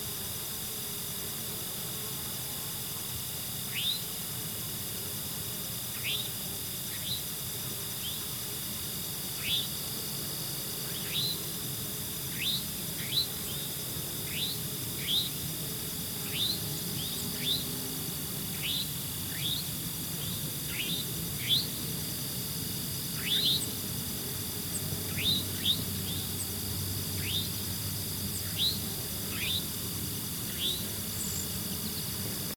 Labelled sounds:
Eastern Towhee (Pipilo erythrophthalmus)
- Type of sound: call